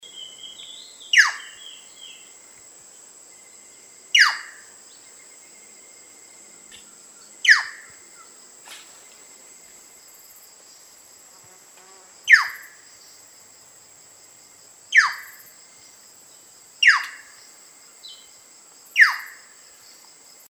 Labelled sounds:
Azure-naped Jay (Cyanocorax heilprini)
- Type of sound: call
- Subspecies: heilprini
- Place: Ceima Cachiveira, Mitú, Colombia
- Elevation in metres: 190
- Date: 2014-03-19